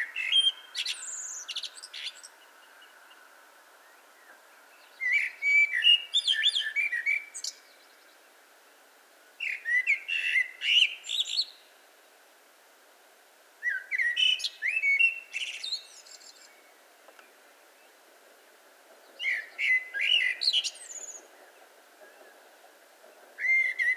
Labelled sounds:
Common Blackbird (Turdus merula)
- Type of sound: song